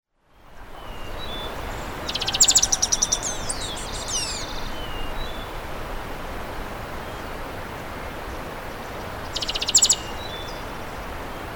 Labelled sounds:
Black-and-white Seedeater (Sporophila luctuosa)
- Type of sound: song
- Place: Loja: 2 km E Cariamanga, Ecuador
- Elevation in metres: 2000